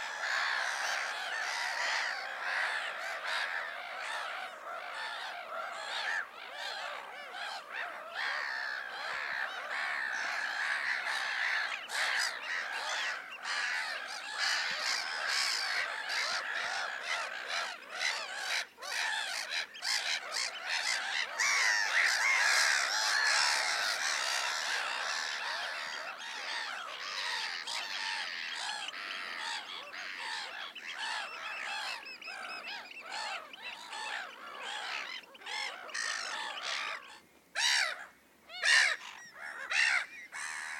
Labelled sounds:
Black-headed Gull (Chroicocephalus ridibundus)
- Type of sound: call